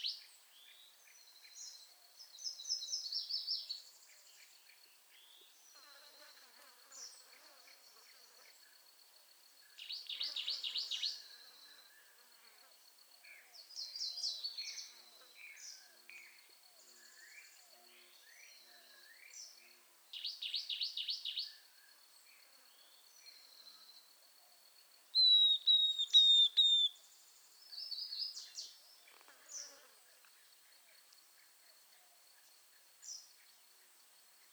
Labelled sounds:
Northern Beardless Tyrannulet (Camptostoma imberbe)
- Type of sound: call